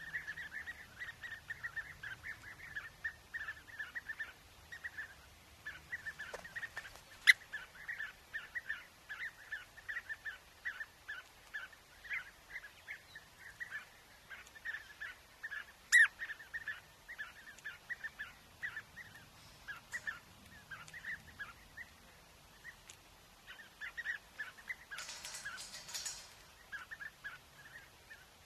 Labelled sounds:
European Bee-eater (Merops apiaster)